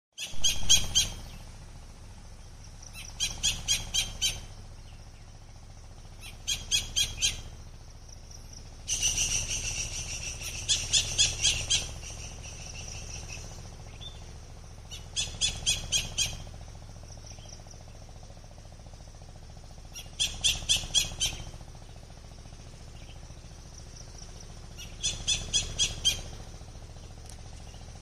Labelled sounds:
Collared Kingfisher (Todiramphus chloris)
- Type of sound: duet, song
- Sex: male
- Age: adult
- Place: Carbyn's Cove Beach, India
- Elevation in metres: 30
- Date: 2023-06-01 06:30